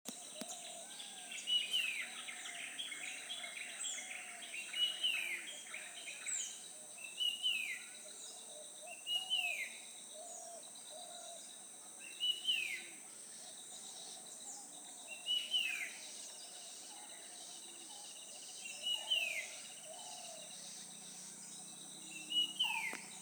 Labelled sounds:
Brown-capped Babbler (Pellorneum fuscocapillus)
- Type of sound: song
- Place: Moneragala, Uva Province, Sri Lanka
- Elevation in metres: 220
- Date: 2019-02-02 07:00